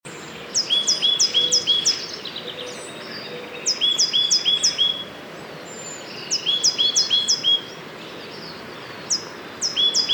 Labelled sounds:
Oak Titmouse (Baeolophus inornatus)
- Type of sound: call, song
- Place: Deer Creek Hills, Sacramento County, California, United States
- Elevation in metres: 60
- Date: 2020-04-08 06:38